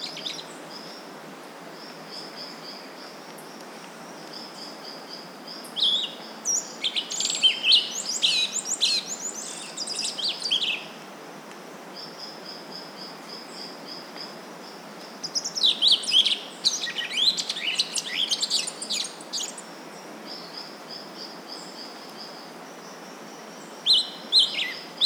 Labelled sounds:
Yellow-legged Thrush (Turdus flavipes)
- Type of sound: song